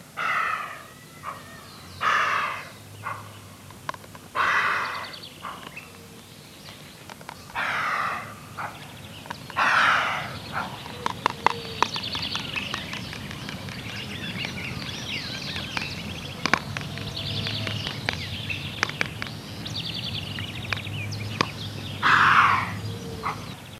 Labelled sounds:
Jabiru (Jabiru mycteria)
- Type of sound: call